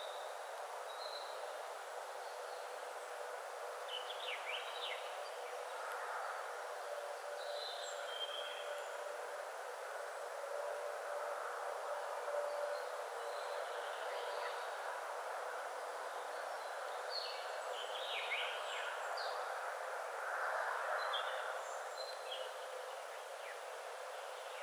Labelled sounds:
Common Chaffinch (Fringilla coelebs)